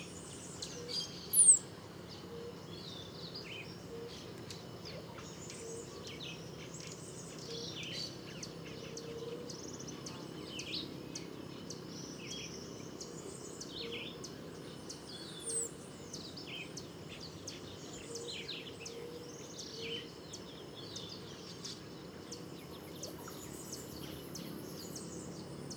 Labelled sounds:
Purple Honeycreeper (Cyanerpes caeruleus)
- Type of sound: call